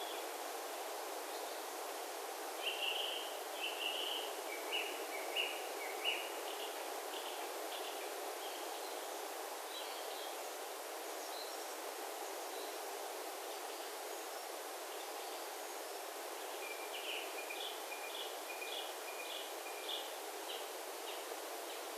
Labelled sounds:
Song Thrush (Turdus philomelos)